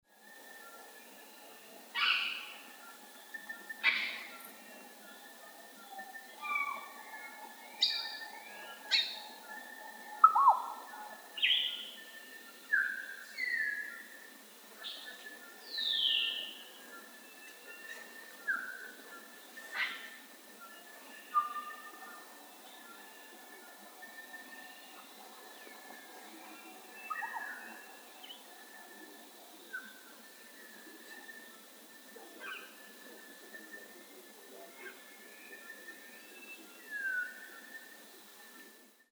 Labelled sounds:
Grey Parrot (Psittacus erithacus)
- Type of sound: call
- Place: Kanyanchu, Kibale Forest, Uganda
- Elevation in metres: 1400
- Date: 2015-03-05 06:46
- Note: One or two individuals calling from the canopy. Habitat: primary evergreen forest